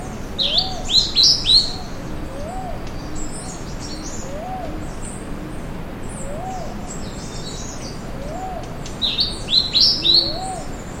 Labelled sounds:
Citrine Canary-flycatcher (Culicicapa helianthea)
- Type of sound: song
- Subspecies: helianthea
- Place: Gunung Mahawu, Minahasa, North Sulawesi, Indonesia
- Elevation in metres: 1300
- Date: 2013-09-25 08:00